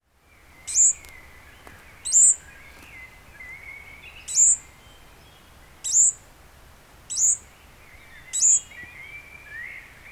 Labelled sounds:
Madeira Firecrest (Regulus madeirensis)
- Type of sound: alarm call
- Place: Madeira, Madeira, Portugal
- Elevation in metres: 1400
- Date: 2016-04-28 18:15